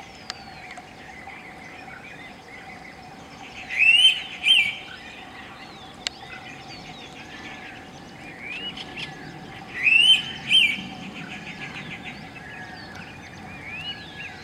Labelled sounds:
Indian Pitta (Pitta brachyura)
- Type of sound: call
- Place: Jhalana Forest Area, Jaipur, Rajasthan, India
- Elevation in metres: 420
- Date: 2013-07-02 18:00